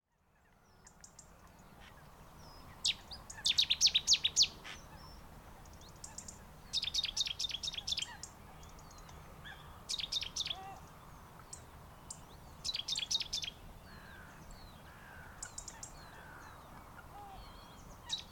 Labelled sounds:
Cetti's Warbler (Cettia cetti)
- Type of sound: song
- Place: Schinias (National Park), Greece
- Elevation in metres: 0
- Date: 2021-10-22 07:30